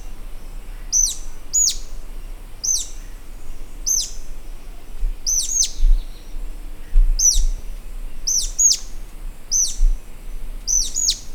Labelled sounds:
Grey-bellied Spinetail (Synallaxis cinerascens)